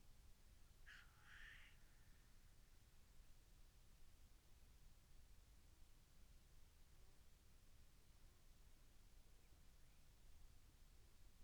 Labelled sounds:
Black Grouse (Lyrurus tetrix)